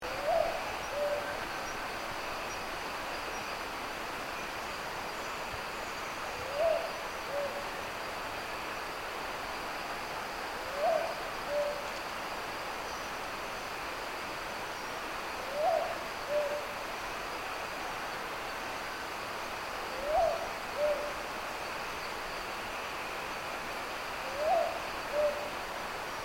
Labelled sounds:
Mindanao Hawk-Owl (Ninox spilocephala)
- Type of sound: song
- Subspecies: spilocephala
- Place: Mindanao; Zamboanga, Intake, Philippines
- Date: 2009-12-08
- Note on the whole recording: Previously published on AVoCet as AV8111. Certainty: 100%. ID determined by: not specifically indicated; recordist normally sees birds recorded and indicates if any question. GPS: estimate